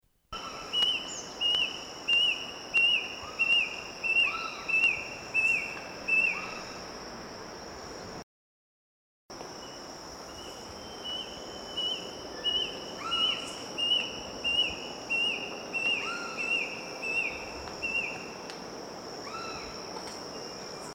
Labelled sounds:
Brush Cuckoo (Cacomantis variolosus)
- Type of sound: song
- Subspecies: infaustus
- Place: lower trail above powerstation, Tabubil, Western Province, Papua New Guinea
- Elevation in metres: 550
- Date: 1996-08-09
- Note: Reference: NG4: 48:30-50:00